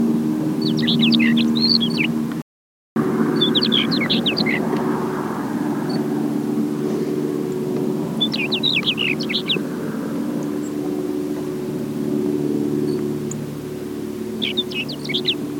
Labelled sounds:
Bell's Sparrow (Artemisiospiza belli)
- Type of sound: call, song
- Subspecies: canescens
- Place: Carl Gerhardy Wildlife Sanctuary, Los Angeles County, California, United States
- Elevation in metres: 900
- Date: 2020-11-21 15:07